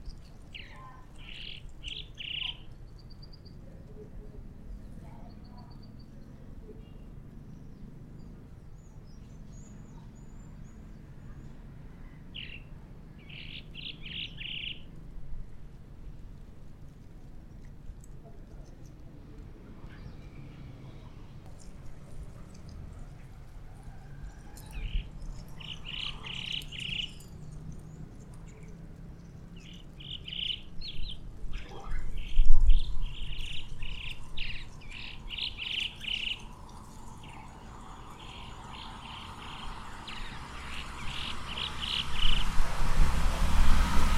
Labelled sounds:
Grey-breasted Martin (Progne chalybea)
- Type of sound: song
- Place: Iquitos, Maynas, Loreto, Peru
- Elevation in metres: 100
- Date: 2020-05-17 09:00